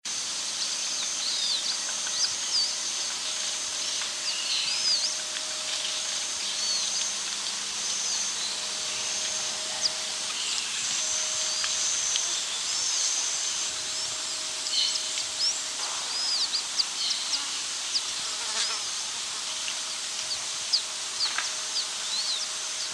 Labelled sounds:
Double-toothed Kite (Harpagus bidentatus)
- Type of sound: call
- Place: Rio Purus, Santa Rosa do Purus, Acre, Brazil
- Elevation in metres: 200
- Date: 2008-08-05 11:41
- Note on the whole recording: DCB 626-4h, flight